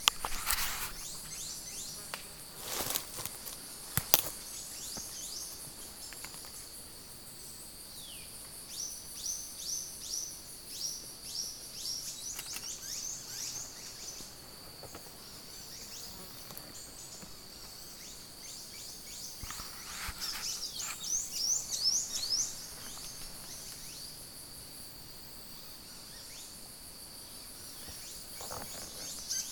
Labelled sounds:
McGregor's Cuckooshrike (Malindangia mcgregori)
- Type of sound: call
- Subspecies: unknown
- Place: Mt Dulang Dulang Mindanao, Philippines
- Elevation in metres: 2000
- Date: 2018-05-22 14:30